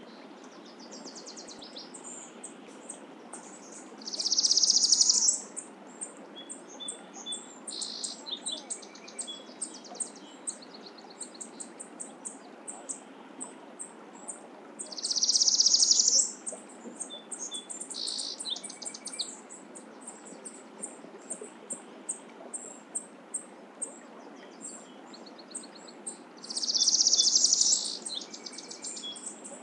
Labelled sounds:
Northern Parula (Setophaga americana)
- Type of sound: song